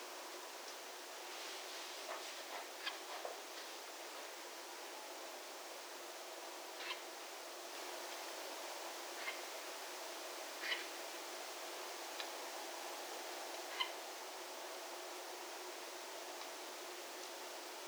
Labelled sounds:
Common Snipe (Gallinago gallinago)
- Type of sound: nocturnal flight call
- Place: Dosolo (near Villastrada), Provincia di Mantova, Lombardia, Italy
- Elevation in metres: 20
- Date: 2020-11-11 23:21